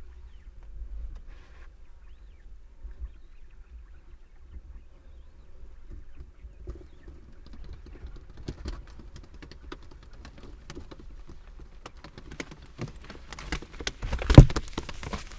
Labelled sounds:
Balearic Shearwater (Puffinus mauretanicus)